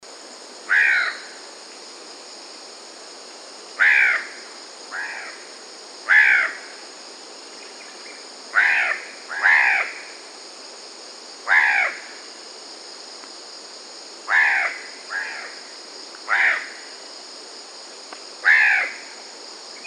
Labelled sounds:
Small Crow (Corvus samarensis)
- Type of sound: call
- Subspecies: samarensis
- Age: adult
- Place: Near waterfall trail, Samar National Park, Eastern Visayas, Philippines
- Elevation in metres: 190
- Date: 2020-02-22 07:36